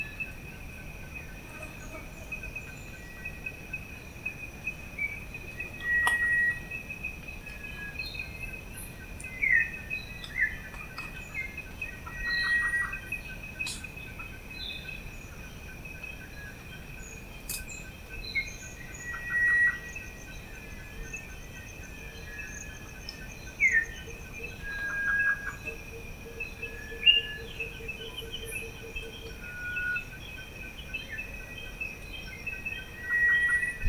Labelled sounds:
Brown Illadopsis (Illadopsis fulvescens)
- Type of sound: song
- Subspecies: gularis
- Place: Tiwai Island Wildlife Sanctuary, Sierra Leone
- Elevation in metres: 130
- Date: 2022-12-06 08:00